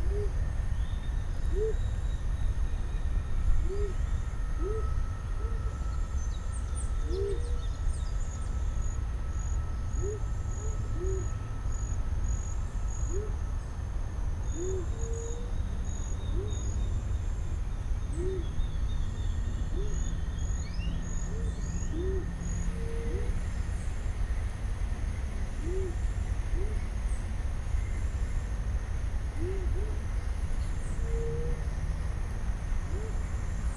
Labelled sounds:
Whooping Motmot (Momotus subrufescens)
- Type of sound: song